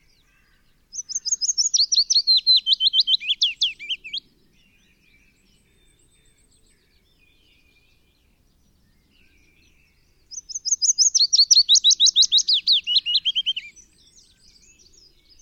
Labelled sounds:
Willow Warbler (Phylloscopus trochilus)
- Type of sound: song